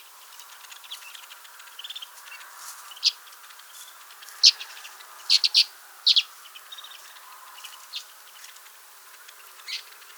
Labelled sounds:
Snow Bunting (Plectrophenax nivalis)